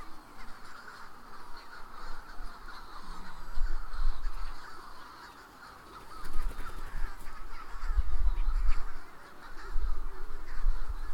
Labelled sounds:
Manx Shearwater (Puffinus puffinus)